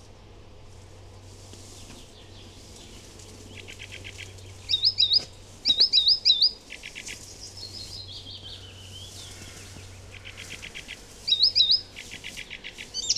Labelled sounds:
Icterine Warbler (Hippolais icterina)
- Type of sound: song